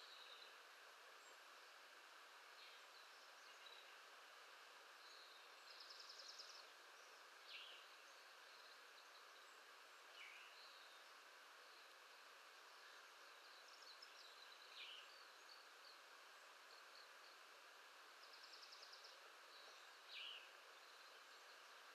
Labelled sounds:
Eared Quetzal (Euptilotis neoxenus)